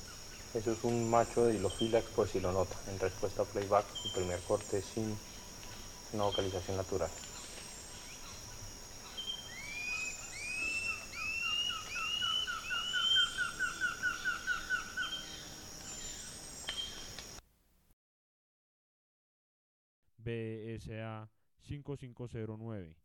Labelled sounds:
Common Scale-backed Antbird (Willisornis poecilinotus)